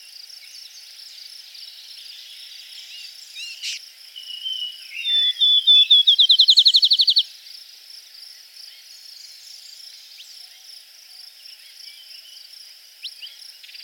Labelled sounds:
Field Sparrow (Spizella pusilla)
- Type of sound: song